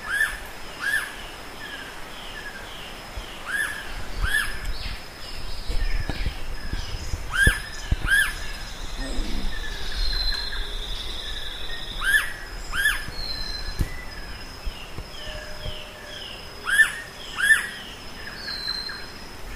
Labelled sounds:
Hooded Pitta (Pitta sordida)
- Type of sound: call